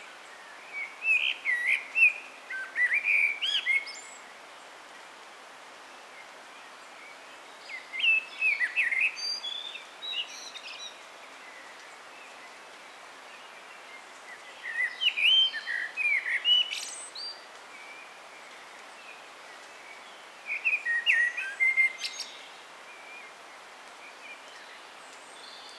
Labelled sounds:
Common Blackbird (Turdus merula)
- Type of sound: song